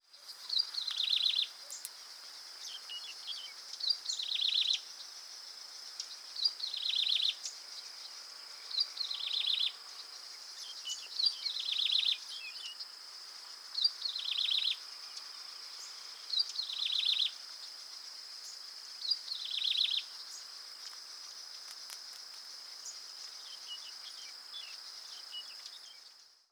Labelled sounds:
Yellow-bellied Prinia (Prinia flaviventris)
- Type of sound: song
- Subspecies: delacouri
- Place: Malika, Mae Ai District, Chiang Mai, Thailand
- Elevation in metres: 440
- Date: 2021-12-27 08:30